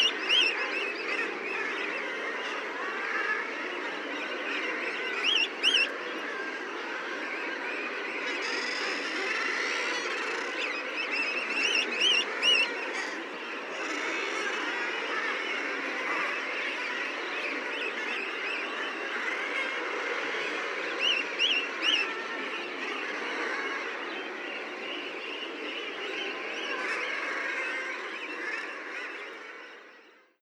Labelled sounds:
Common Murre (Uria aalge)
- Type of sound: call